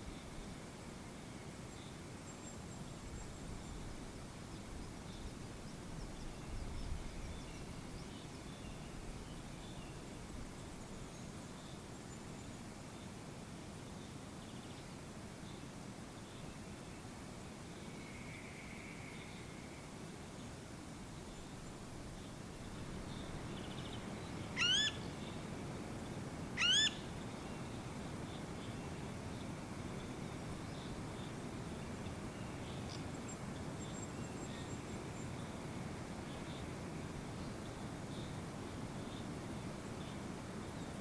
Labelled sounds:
Crimson-mantled Woodpecker (Colaptes rivolii)